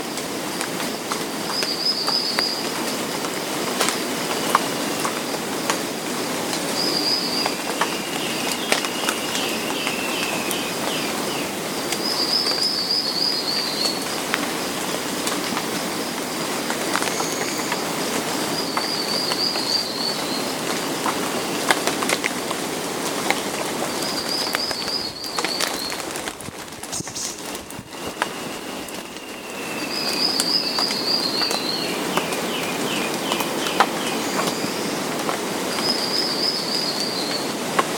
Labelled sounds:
White-bibbed Antbird (Myrmoderus loricatus)
- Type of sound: song
- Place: RPPN Serra Bonita, Camacan, Bahia., Brazil
- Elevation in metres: 850
- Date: 2014-10-30 10:08
- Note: Bird singing in quite heavy rain